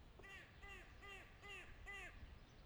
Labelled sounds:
Hooded Crow (Corvus cornix)
- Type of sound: call, flight call
- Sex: female
- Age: adult
- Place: Berlin-Kreuzberg, Mariannenplatz, Germany
- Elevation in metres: 40
- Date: 2023-06-01 06:17
- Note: A female Hooded crow (Corvus cornix, partner of XC805912) calls five times in flight. Urban enviroment with maple, poplar, basswood and plane trees, and also some bushes and lawns. Zoom F2 & Zoom LMF-2. Gain 13 dB; NR: -6 dB; HPF: No; LPF: No. 10° C, windy, n, fair sky